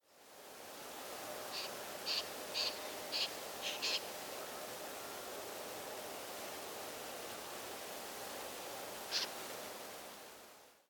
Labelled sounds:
Common Snipe (Gallinago gallinago)
- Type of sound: nocturnal flight call
- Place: Tarnos, Landes, Nouvelle-Aquitaine, France
- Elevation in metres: 40
- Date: 2020-09-01 23:51